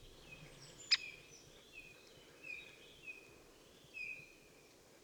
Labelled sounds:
Great Spotted Woodpecker (Dendrocopos major)
- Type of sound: call
- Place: Bellefontaine, Jura, Bourgogne-Franche-Comté, France
- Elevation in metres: 1200
- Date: 2021-03-30 10:00